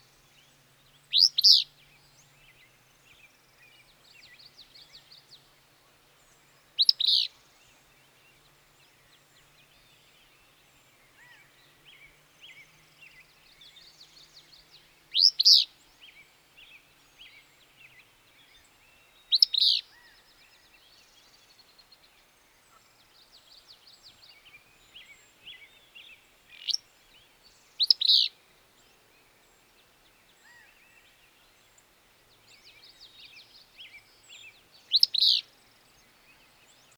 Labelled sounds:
Willow Flycatcher (Empidonax traillii)
- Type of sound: song